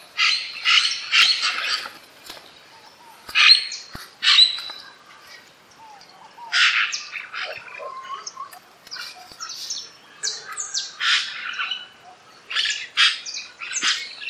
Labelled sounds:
Blue-headed Parrot (Pionus menstruus)
- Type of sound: song
- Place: Reserva do Setor Sítio de Recreio Caraíbas-Goiânia, Goiás, Brazil
- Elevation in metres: 750
- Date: 2020-05-03 7:10